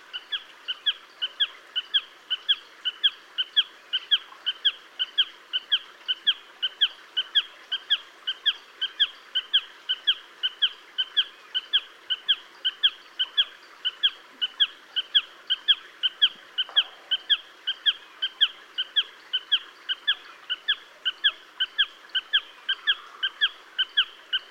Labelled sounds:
Magellanic Tapaculo (Scytalopus magellanicus)
- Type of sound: song